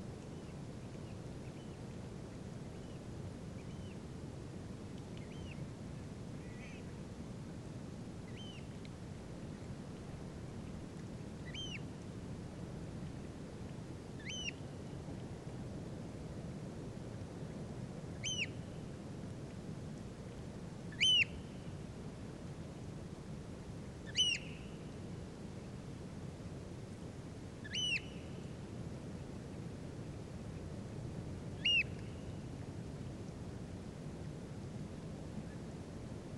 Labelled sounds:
Eurasian Oystercatcher (Haematopus ostralegus)
- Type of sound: nocturnal flight call